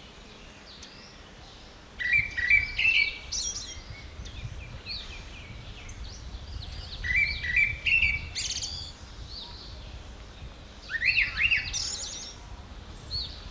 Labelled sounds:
Grey-winged Blackbird (Turdus boulboul)
- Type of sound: song